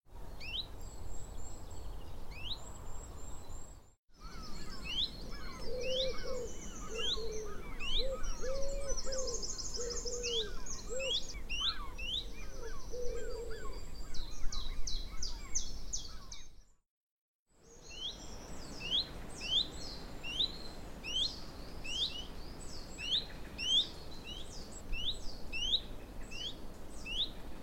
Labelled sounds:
Common Chiffchaff (Phylloscopus collybita)
- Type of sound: call
- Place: Ireland, Ards and North Down, Northern Ireland, United Kingdom
- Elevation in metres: 60
- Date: 2020-03-25 09:00
- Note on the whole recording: THIS RECORDING HAS BEEN REPLACED BY A BETTER ONE! The new version is XC562501. I apologize for adding more than one individual Chiffchaff in this clip. The sounds are calls from four different Chiffchaffs (one clip has calls from two birds - a breeding pair) during the early part of the breeding season. Short silences separate each clip. These occur at 0:04, 0:17 and 0:34. My reason for doing this is because I wish to use the comparison of several birds on a Facebook post about distinguishing the voice - and appearance - of Chiffchaff from Willow Warbler. Therefore, I have uploaded a similar clip of two different Willow Warblers under that species here: XC560316. The Chiffchaff clip comes from Ireland. The first two excerpts are from County Down in late March and early April; the final cut is from Inishbofin, Co. Galway, in late October. In fact, the last Chiffchaff clip (from 0:34) is already uploaded on to xeno-canto. The bird in this clip (XC507107) was calling on 25th October and its voice was recorded remotely by hiding the recorder among its favourite feeding habitat